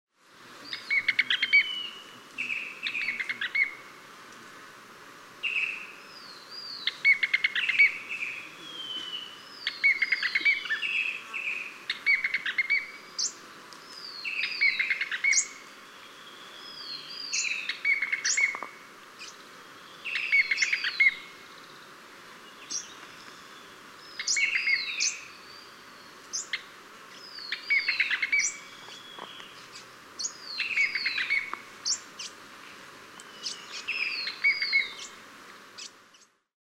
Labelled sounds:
Collared Grosbeak (Mycerobas affinis)
- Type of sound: song
- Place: NW of Pangot, Uttarakhand, India
- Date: 2019-04-12 10:00